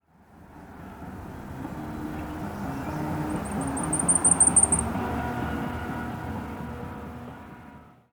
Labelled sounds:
Blackpoll Warbler (Setophaga striata)
- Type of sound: song
- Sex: male
- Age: adult
- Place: Mt. Washington Auto Rd, Coos Co., New Hampshire, United States
- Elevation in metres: 1100
- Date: 2017-06-10 16:02
- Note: spruce fir forest